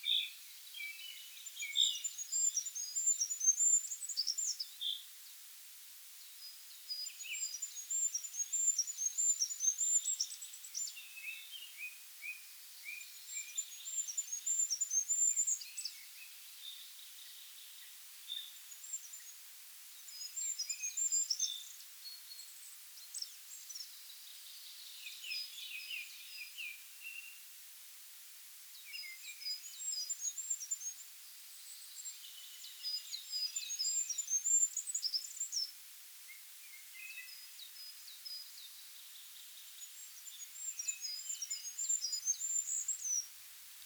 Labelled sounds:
Goldcrest (Regulus regulus)
- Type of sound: song